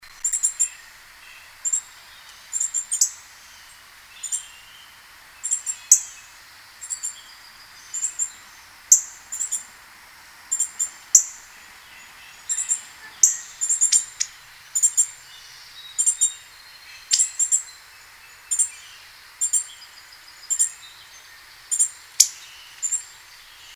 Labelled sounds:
Northern Cardinal (Cardinalis cardinalis)
- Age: juvenile
- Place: Lower Moreland (near Huntingdon Valley), Montgomery, Pennsylvania, United States
- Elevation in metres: 40
- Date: 2014-07-31 07:15